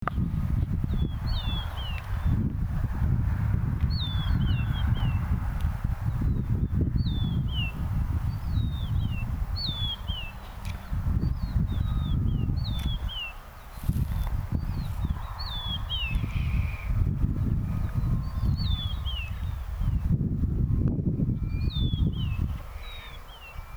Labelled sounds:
Rufous-naped Lark (Mirafra africana)
- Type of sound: call
- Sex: male
- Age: adult
- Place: Polokwane NR ringsite, Polokwane, Limpopo, South Africa
- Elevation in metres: 1300
- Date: 2020-03-07 10:30